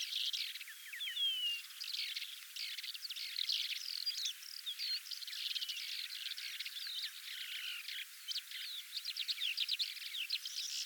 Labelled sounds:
Calandra Lark (Melanocorypha calandra)